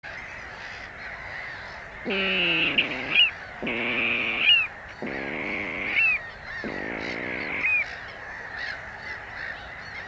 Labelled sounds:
Water Rail (Rallus aquaticus)
- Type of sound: call
- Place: Alatyrsky District, Chuvashia, Russian Federation
- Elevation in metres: 80
- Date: 2016-04-10 05:00